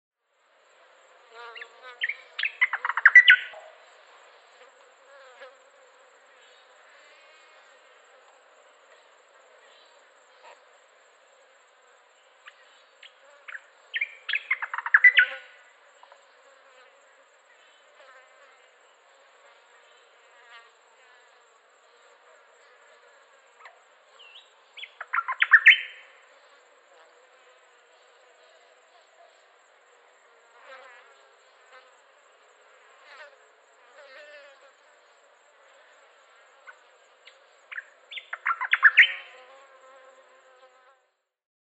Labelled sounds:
Eastern Nicator (Nicator gularis)
- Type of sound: song
- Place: Mutulanganga area, Southern province, Zambia
- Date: 2017-12-04 17:30